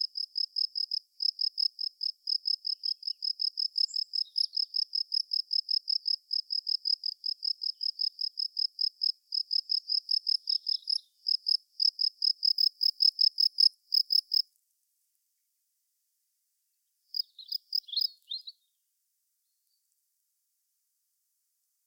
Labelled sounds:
Field Cricket (Gryllus campestris)
- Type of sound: song